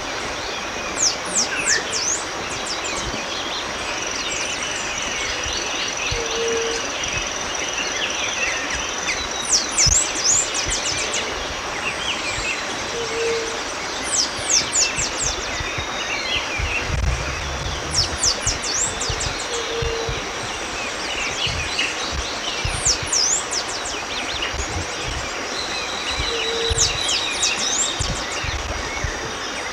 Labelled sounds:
Black-capped Sparrow (Arremon abeillei)
- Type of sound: song